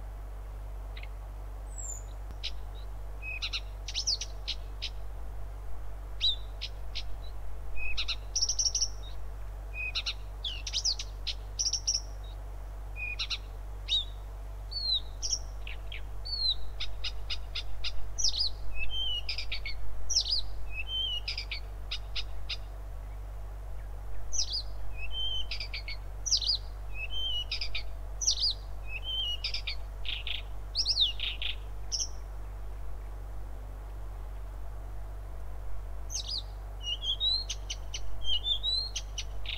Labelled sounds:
Blyth's Reed Warbler (Acrocephalus dumetorum)